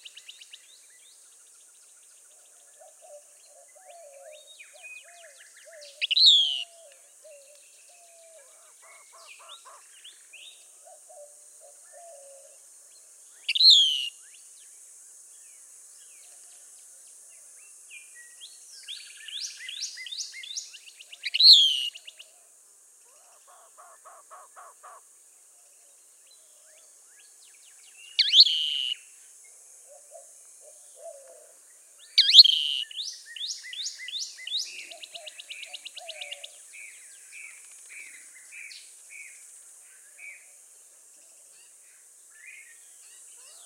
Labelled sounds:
Thick-billed Kingbird (Tyrannus crassirostris)
- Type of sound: call